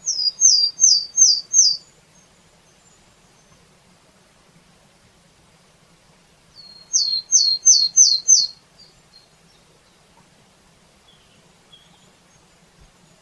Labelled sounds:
Willow Tit (Poecile montanus)
- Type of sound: song